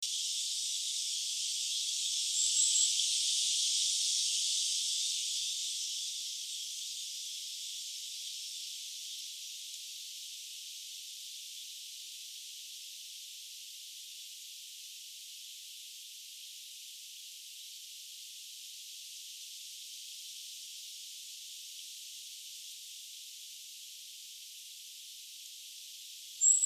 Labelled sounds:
Goldcrest (Regulus regulus)
- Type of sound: call
- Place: Augsburg, Siebentischwald, east of past Behringer Hof, Germany
- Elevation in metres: 500
- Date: 2017-07-25 07:00
- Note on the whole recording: in mixed forest -- sound was trapped ...habi:'TANNE1-REWE' ----- i tryed to record sound of moult-time in the wood ...i fastened for that 4 days my recorder at a low branch of a spruce (the wind in the tree is sometimes stronger to hear, sorry) when i was at this place at 22.07.17 morning... nearly the only birds i heard, were juv. Phylloscopus collybita with their adults - and there was strong calm of birds in the forest. -- ....but when my recorder was alone in this habitat we hear quiet a lot of birds --and when in this seldom entered place... were people these days... the birds stopped singing and calling immediately for 1 hour and longer! ....>>> generally noted to moult: "The birds stop singing. Most birds already did, or sing infrequent. ---- Mating, nesting, breeding, feeding, caring. Exhausted. --- Renew worn plumage. --- Moult, fattening up for migration or the coming winter. ---- Apart from silence, the only new sounds this time of year are those of juveniles and of some birds already returning from up north"